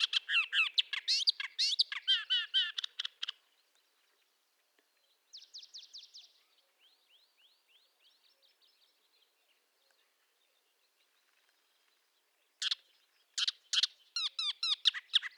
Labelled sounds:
Thick-billed Warbler (Arundinax aedon)
- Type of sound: song